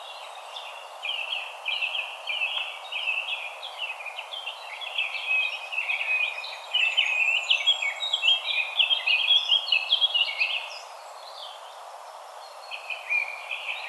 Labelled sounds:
Eurasian Blackcap (Sylvia atricapilla)
- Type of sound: song